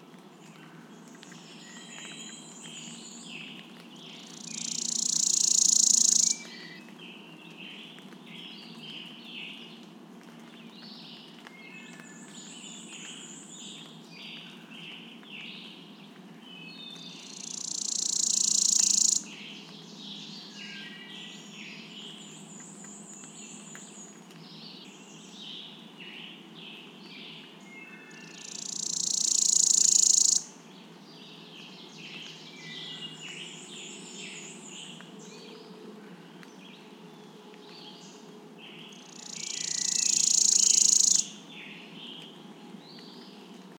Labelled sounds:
Worm-eating Warbler (Helmitheros vermivorum)
- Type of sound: song